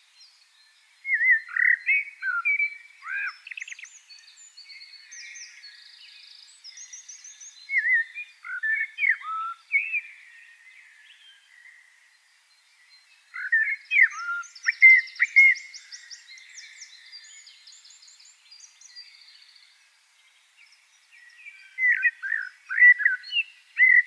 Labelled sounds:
Common Blackbird (Turdus merula)